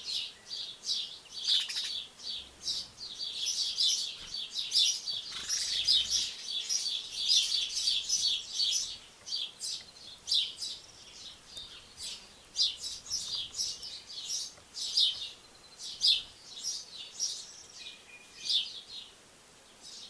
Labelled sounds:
House Sparrow (Passer domesticus)